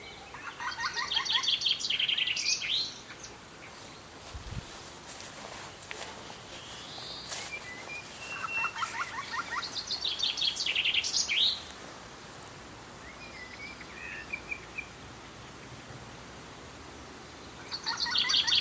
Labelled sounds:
European Green Woodpecker (Picus viridis)
- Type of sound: call, song
- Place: Lamayou, Pyrénées-Atlantiques, Aquitaine-Limousin-Poitou-Charentes, France
- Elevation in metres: 320
- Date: 2012-05-15 10:00
- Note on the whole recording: In a forest. I think Picus viridis but I can not find a comparable example in XC. Thank you in advance for your help. Bernard